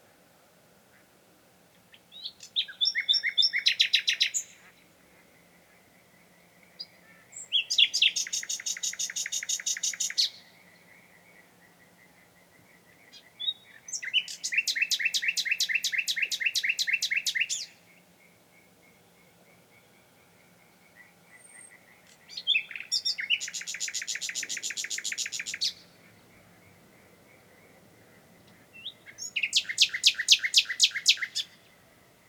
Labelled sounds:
Common Nightingale (Luscinia megarhynchos)
- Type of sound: song